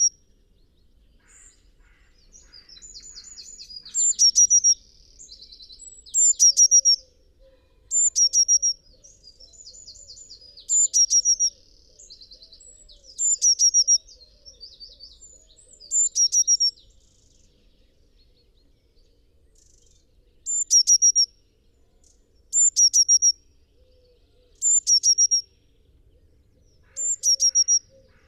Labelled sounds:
Eurasian Blue Tit (Cyanistes caeruleus)